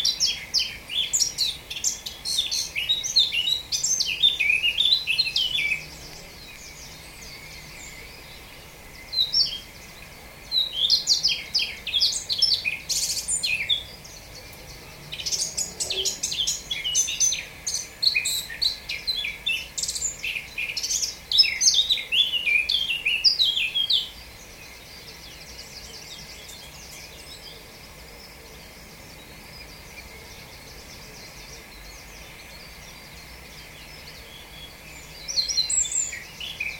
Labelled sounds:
Eurasian Blackcap (Sylvia atricapilla)
- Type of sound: song